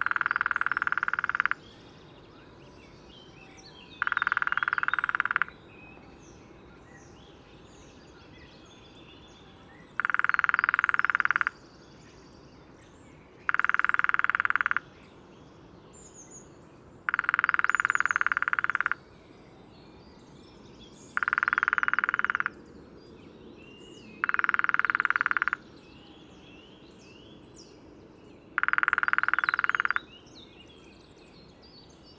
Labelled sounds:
Lesser Spotted Woodpecker (Dryobates minor)
- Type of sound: drumming